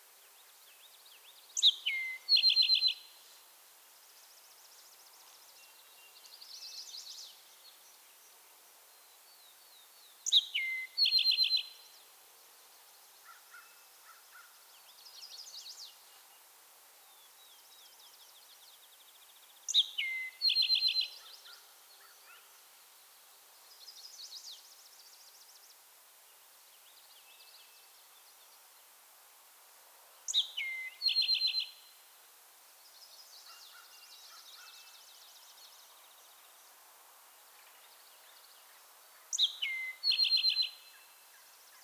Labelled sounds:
Eastern Towhee (Pipilo erythrophthalmus)
- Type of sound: song
- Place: Norfolk (near Ungers Corner), Haldimand County, Ontario, Canada
- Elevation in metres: 220
- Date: 2023-05-23 07:00